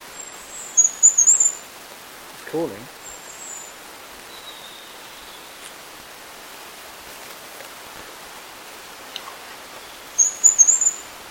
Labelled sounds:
Blue-cheeked Flowerpecker (Dicaeum maugei)
- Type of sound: song
- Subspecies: salvadorii
- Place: Babar, Maluku, Indonesia
- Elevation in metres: 50
- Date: 2014-10-17 15:30